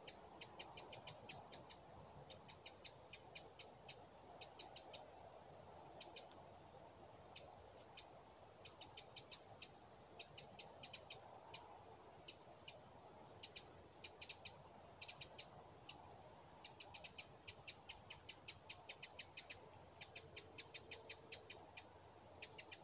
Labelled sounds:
Eurasian Wren (Troglodytes troglodytes)
- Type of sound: alarm call